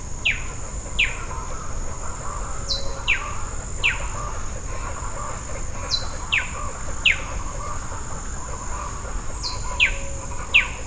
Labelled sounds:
Buff-breasted Wren (Cantorchilus leucotis)
- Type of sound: song
- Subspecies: bogotensis
- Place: Aguazul, Casanare, Colombia
- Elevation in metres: 190
- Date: 2015-09-18 07:37